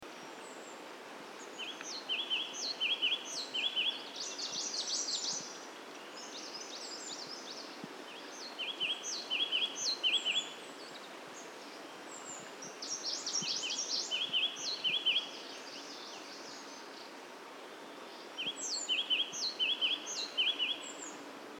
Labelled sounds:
Yellow-cheeked Tit (Machlolophus spilonotus)
- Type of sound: song
- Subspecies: rex
- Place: Tonkin; Fansipan Mts., near Sapa, O Qui Ho, Vietnam
- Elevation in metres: 1800
- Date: 2011-02-25 10:16
- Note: Different song type, still: What an absolute stunning bird! Rex it is!